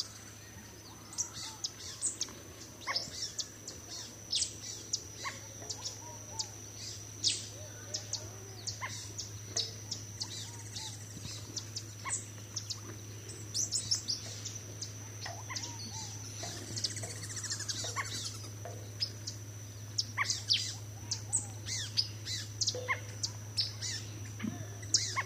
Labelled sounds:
Pompadour Cotinga (Xipholena punicea)
- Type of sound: call